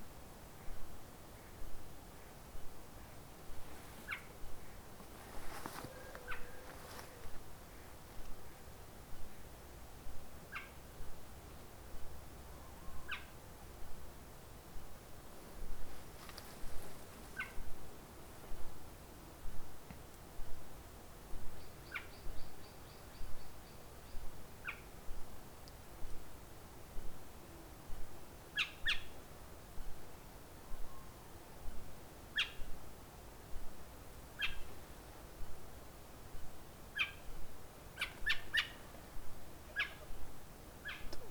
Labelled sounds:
Great Thrush (Turdus fuscater)
- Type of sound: call